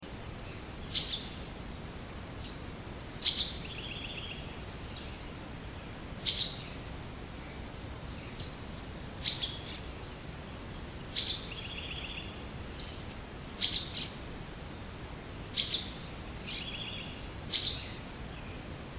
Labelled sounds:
Streaked Flycatcher (Myiodynastes maculatus)
- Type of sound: song
- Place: Banhado do Maçarico region, Rio Grande, Rio Grande do Sul, Brazil
- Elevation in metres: 18
- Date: 2011-12-07 09:00
- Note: In eucalyptus grove in grassland-wetland mosaic